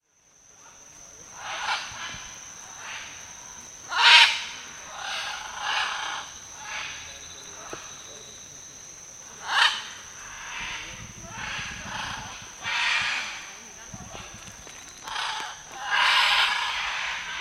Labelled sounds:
Scarlet Macaw (Ara macao)
- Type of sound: call
- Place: Parque Arqueológico Ruinas de Copán, Copán Ruinas, Copán, Honduras
- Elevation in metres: 600
- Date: 2018-08-04 12:00
- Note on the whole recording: Calls of several pairs of birds from the re-introduced population at dusk